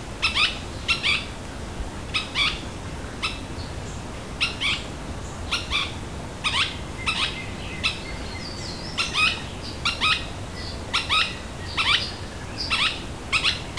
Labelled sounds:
White-eyed Foliage-gleaner (Automolus leucophthalmus)
- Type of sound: song